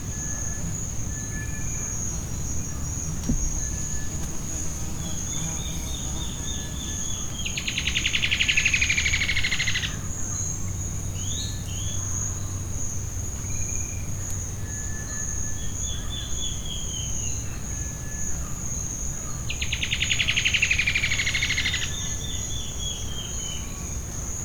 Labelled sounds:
White-flanked Antwren (Myrmotherula axillaris)
- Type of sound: song